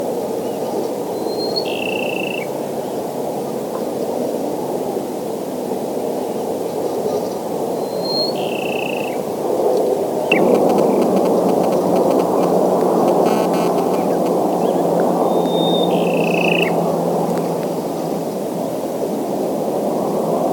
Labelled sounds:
African Rock Pipit (Anthus crenatus)
- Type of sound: song
- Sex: male
- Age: adult
- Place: Kloofeind, Bloemfontein, Free State, South Africa
- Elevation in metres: 1500
- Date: 2012-07-02 07:30